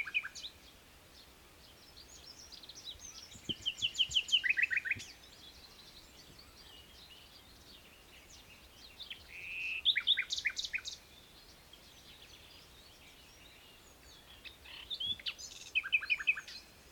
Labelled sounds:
Common Nightingale (Luscinia megarhynchos)
- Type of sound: song